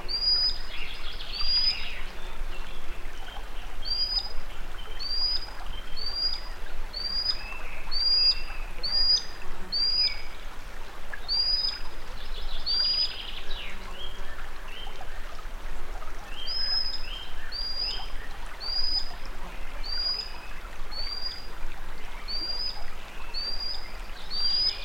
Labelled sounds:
Common Sandpiper (Actitis hypoleucos)
- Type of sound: alarm call